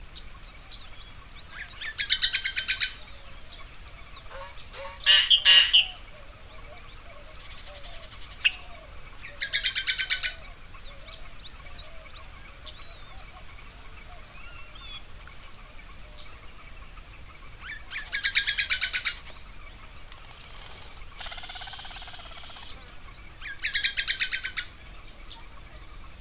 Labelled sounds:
Mexican Cacique (Cassiculus melanicterus)
- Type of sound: call
- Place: Manzanillo Airport Marshes, Colima, Mexico
- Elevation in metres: 0
- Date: 2002-03-27 17:00
- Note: ID certainty 100%. (Archiv. tape 143 side A track 9 seq. A)